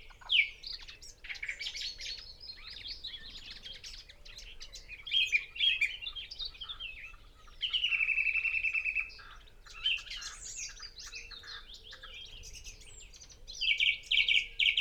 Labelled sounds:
Song Thrush (Turdus philomelos)
- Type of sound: song